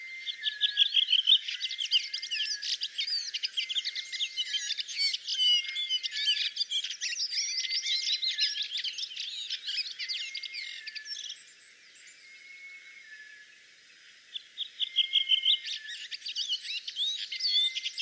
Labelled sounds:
Redwing (Turdus iliacus)
- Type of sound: song
- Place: TISNES, TROMSOE, Norway
- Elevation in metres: 0
- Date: 2013-05-28 08:00
- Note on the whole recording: Several dialects within area aroundTromsø